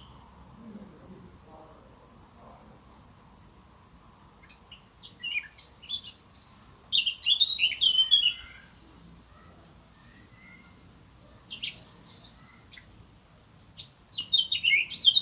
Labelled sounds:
Eurasian Blackcap (Sylvia atricapilla)
- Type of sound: song